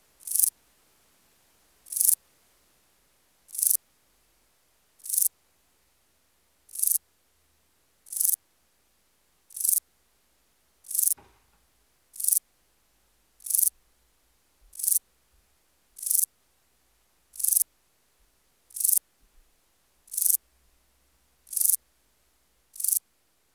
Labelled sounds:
Common Straw Grasshopper (Euchorthippus declivus)
- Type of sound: calling song
- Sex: male
- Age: adult
- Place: Cote d'Or, Orches, chalkgrassland (camping), France
- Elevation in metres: 500
- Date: 1995-08-27 01:20
- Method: studio recording
- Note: Calling song, specimen 1, 27,7°C, Individual: 1, mic att., te hard, setting:4, social: m